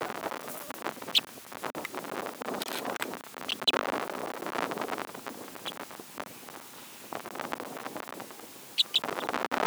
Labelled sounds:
Two-barred Crossbill (Loxia leucoptera)
- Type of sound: call, flight call
- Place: Lighthouse area, Fair Isle, Shetland Islands, Scotland, United Kingdom
- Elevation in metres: 0
- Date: 2019-08-04 13:00